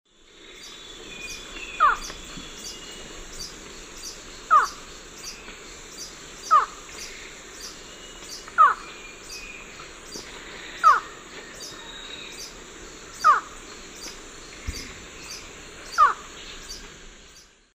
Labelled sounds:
White-shouldered Antshrike (Thamnophilus aethiops)
- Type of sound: calls
- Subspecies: aethiops
- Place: Sucumbíos: 'Sacha Lodge', n bank Río Napo, Ecuador
- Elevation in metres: 220